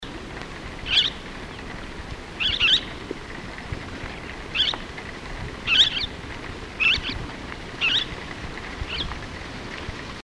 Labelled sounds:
Barred Parakeet (Bolborhynchus lineola)
- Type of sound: flight call
- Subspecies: tigrinus
- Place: Morona-Santiago: mid Gualaceo-Limón road, Ecuador
- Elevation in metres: 2300
- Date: 1991-12-13